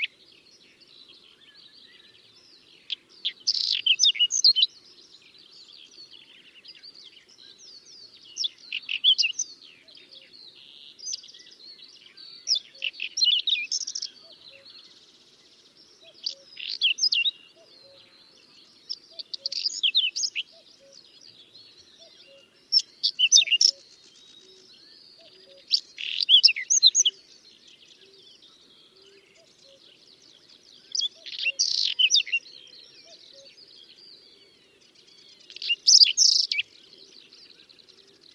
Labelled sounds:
Whinchat (Saxicola rubetra)
- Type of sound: song